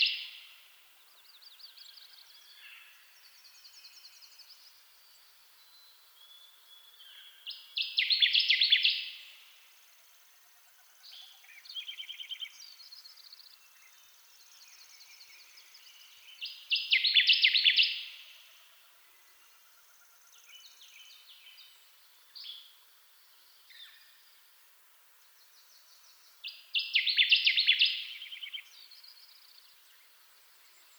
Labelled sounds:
Connecticut Warbler (Oporornis agilis)
- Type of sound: song